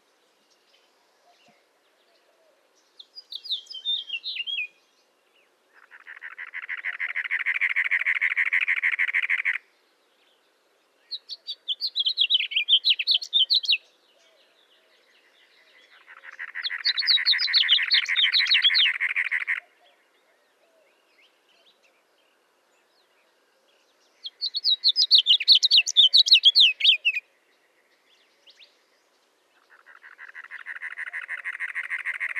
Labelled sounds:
Cactus Wren (Campylorhynchus brunneicapillus)
- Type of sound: song